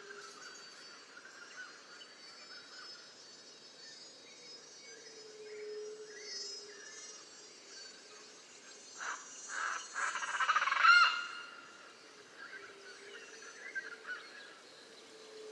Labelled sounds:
Rufous-bellied Chachalaca (Ortalis wagleri)